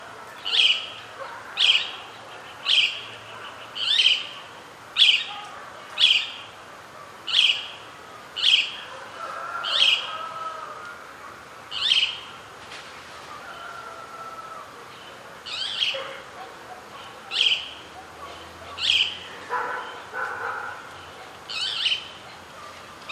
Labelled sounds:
Boat-billed Flycatcher (Megarynchus pitangua)
- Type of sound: begging call, call, song
- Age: adult
- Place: Reserva do Setor Sítio de Recreio Caraíbas-Goiânia, Goiás, Brazil
- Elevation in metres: 750
- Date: 2022-08-24 6:08